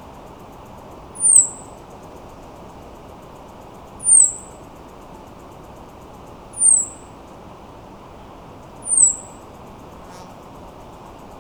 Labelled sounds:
Cirl Bunting (Emberiza cirlus)
- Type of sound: alarm call